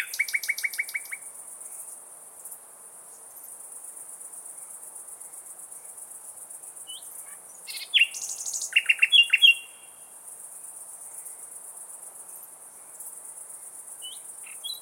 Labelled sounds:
Common Nightingale (Luscinia megarhynchos)
- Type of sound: song